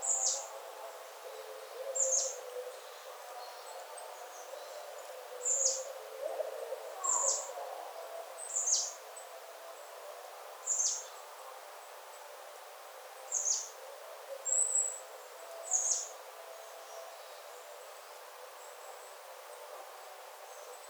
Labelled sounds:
Marsh Tit (Poecile palustris)
- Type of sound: call